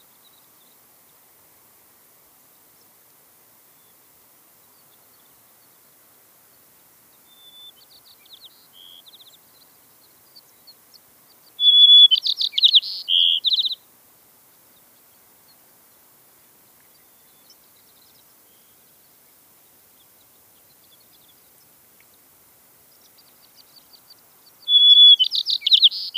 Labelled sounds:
White-crowned Sparrow (Zonotrichia leucophrys)